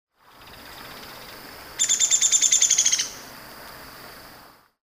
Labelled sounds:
Downy Woodpecker (Dryobates pubescens)
- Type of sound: call
- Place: River Lakes Conservation Area near Viera, Brevard Co, Florida, United States
- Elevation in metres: 0
- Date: 2018-11-22 07:38